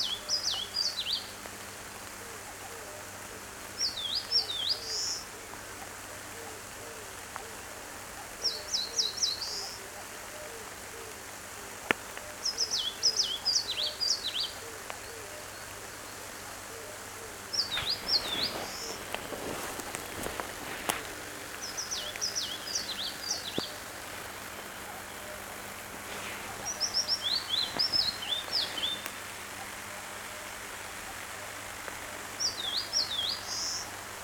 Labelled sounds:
Eastern Crowned Warbler (Phylloscopus coronatus)
- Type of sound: song